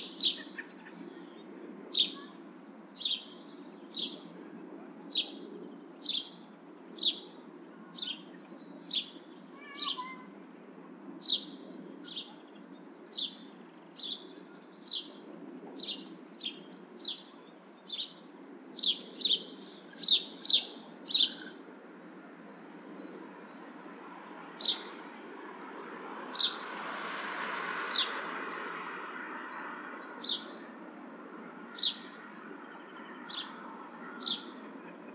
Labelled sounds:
House Sparrow (Passer domesticus)
- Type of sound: call